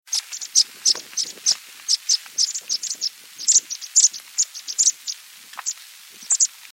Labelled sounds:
Cape Penduline Tit (Anthoscopus minutus)
- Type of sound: call
- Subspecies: gigi
- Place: Eierkop, South Africa
- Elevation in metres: 800
- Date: 2010-05-31 11:28